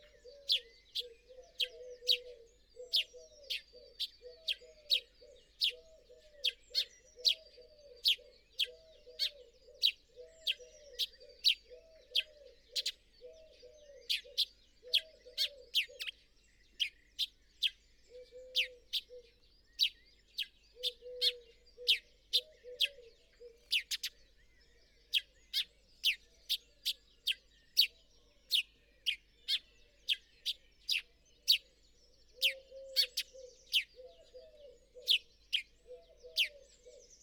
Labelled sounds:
House Sparrow (Passer domesticus)
- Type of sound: call